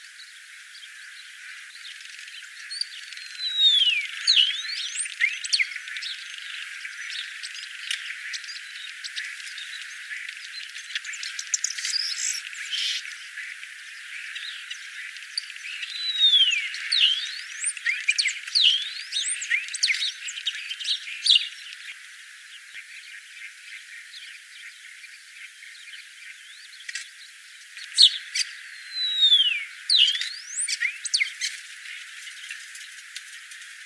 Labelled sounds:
Spotless Starling (Sturnus unicolor)